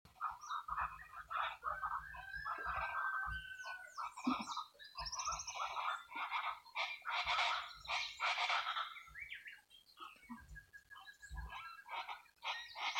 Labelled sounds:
Colombian Chachalaca (Ortalis columbiana)
- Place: Finca La Marina, Valle del Cauca, Colombia
- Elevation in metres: 1500
- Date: 2022-06-12 06:30